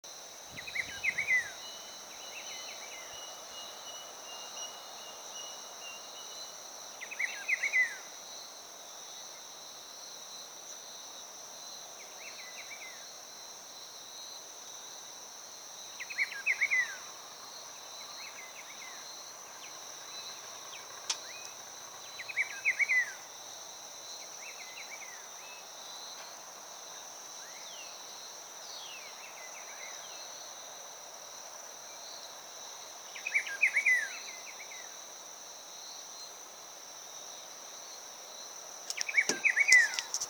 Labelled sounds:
Rufous-browed Peppershrike (Cyclarhis gujanensis)
- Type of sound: song
- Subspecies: flaviventris
- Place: Carretera a Tierra Fría, Santa Rita de Copán, Honduras
- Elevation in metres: 700
- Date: 2015-04-05 11:30